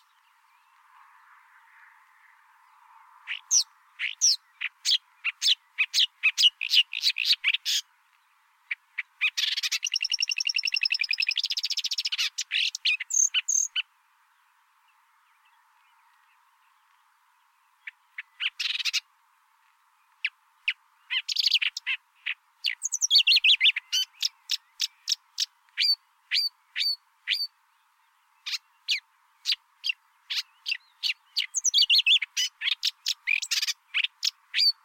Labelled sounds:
Marsh Warbler (Acrocephalus palustris)
- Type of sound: song